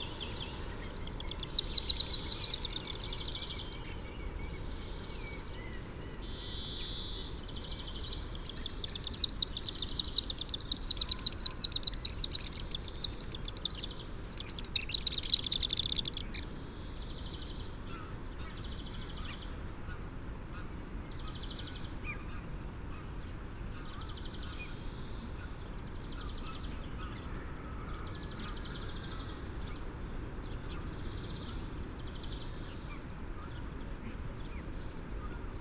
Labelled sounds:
Common Sandpiper (Actitis hypoleucos)